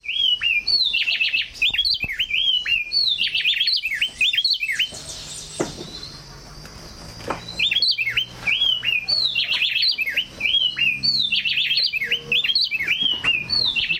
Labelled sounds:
Grey-breasted Wood Wren (Henicorhina leucophrys)
- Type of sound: song
- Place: La Mucuy, Merida, Venezuela
- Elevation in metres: 2000